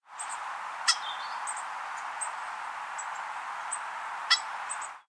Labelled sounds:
Grass-green Tanager (Chlorornis riefferii)
- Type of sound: call
- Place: Apaya-Andamarca road, Junín, Peru
- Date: 2008-08-06 17:00
- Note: ID certainty 100%. (Archiv. tape 538 side A track 98 seq. A)